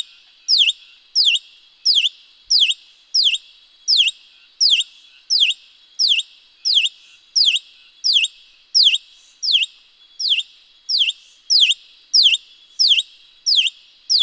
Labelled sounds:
Orange-throated Tanager (Wetmorethraupis sterrhopteron)
- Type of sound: dawn song